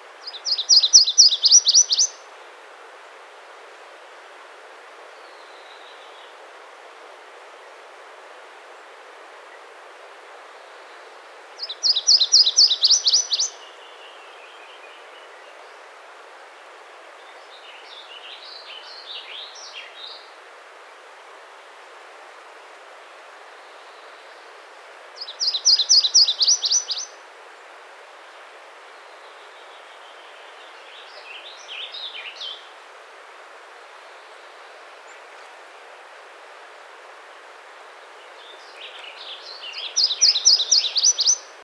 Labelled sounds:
Virginia's Warbler (Leiothlypis virginiae)
- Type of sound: song